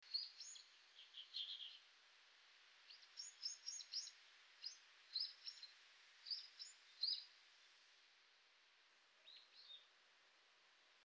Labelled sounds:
Brown-eared Bulbul (Hypsipetes amaurotis)
- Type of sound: call
- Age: adult
- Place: Haiwan Forest Park, Fengxian, Shanghai, China
- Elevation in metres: 0
- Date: 2020-02-16 13:34